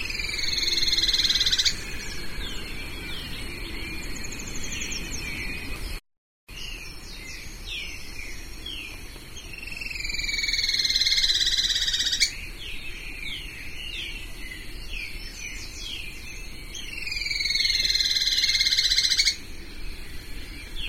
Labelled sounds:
White-throated Spadebill (Platyrinchus mystaceus)
- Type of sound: song